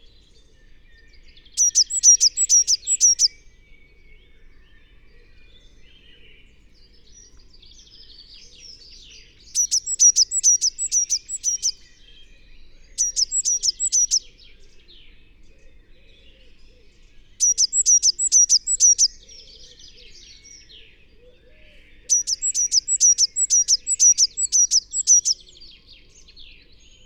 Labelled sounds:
Eurasian Blue Tit (Cyanistes caeruleus)
- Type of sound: call